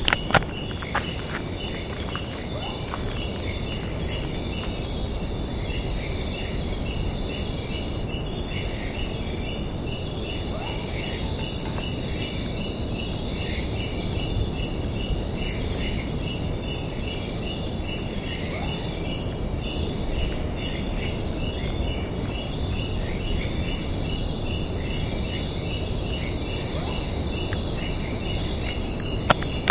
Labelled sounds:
Sunda Scops Owl (Otus lempiji)
- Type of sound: call
- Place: Kondang Merak, South Malang, East Java, Indonesia
- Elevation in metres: 2
- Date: 2016-08-31 20:30